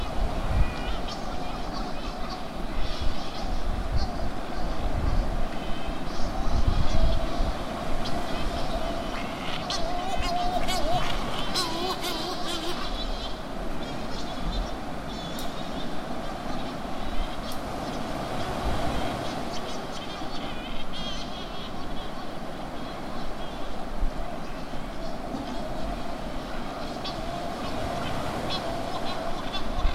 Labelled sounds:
Cory's Shearwater (Calonectris borealis)
- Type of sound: call, flight call
- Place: Coast of Icod de los Vinos, Tenerife, Canary Islands, Spain
- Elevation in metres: 50
- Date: 2023-04-27 21:30